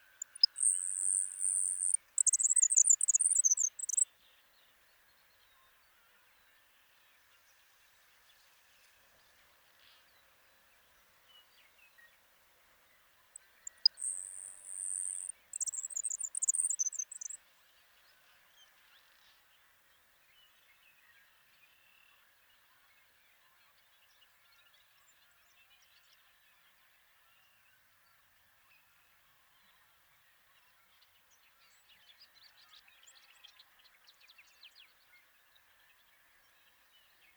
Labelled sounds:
Grasshopper Sparrow (Ammodramus savannarum)
- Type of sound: song